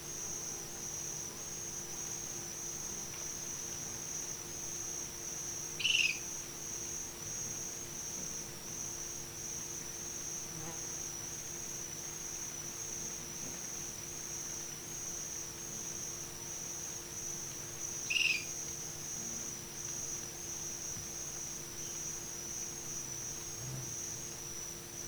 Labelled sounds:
Cinnamon-breasted Tody-Tyrant (Hemitriccus cinnamomeipectus)
- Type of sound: song